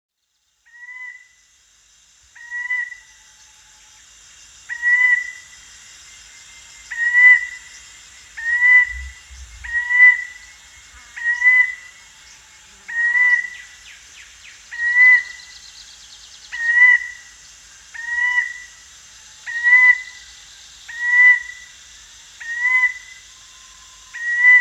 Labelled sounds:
Dark-throated Oriole (Oriolus xanthonotus)
- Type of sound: call
- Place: Danum Valley, Sabah, Borneo, Malaysia
- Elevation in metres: 240